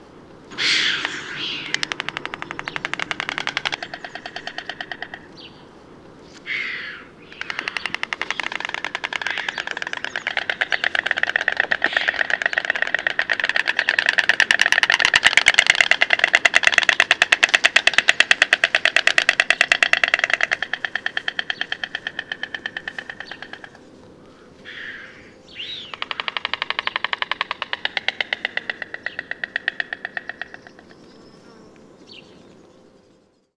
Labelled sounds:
White Stork (Ciconia ciconia)
- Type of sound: call
- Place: East Monroy, Extremadura, Spain
- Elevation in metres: 420
- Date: 2013-04-02 16:33